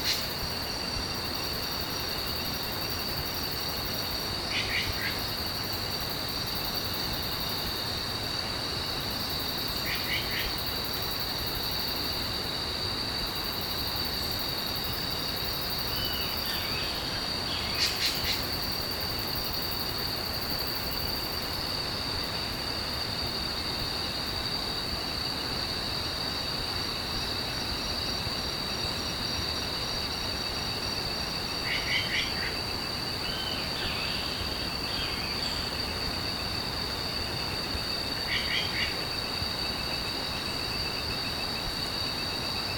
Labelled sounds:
Pale-breasted Thrush (Turdus leucomelas)